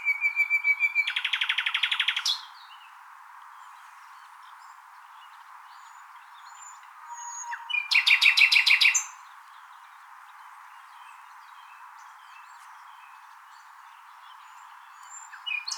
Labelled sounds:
Common Nightingale (Luscinia megarhynchos)
- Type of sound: song